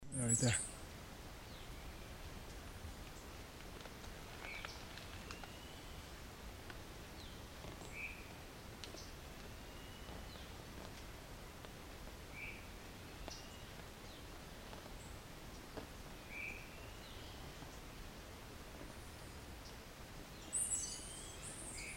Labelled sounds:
Ruddy-capped Nightingale-Thrush (Catharus frantzii)
- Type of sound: call
- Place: Parque Nacional La Tigra (Jutiapa Centro de Visitantes), Francisco Morazan, Honduras
- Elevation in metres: 1900
- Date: 2014-09-28 06:16